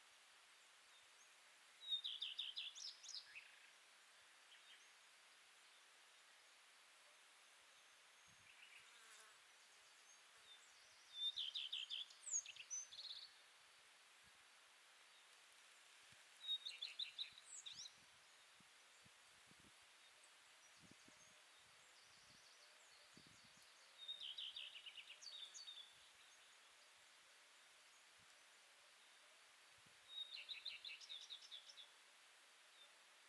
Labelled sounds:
Common Redstart (Phoenicurus phoenicurus)